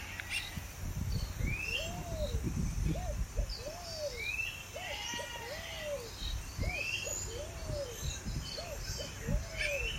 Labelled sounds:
Pale-vented Pigeon (Patagioenas cayennensis)
- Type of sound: song
- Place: Bahía Drake, Puntarenas, Costa Rica
- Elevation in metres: 40
- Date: 2020-01-17 07:00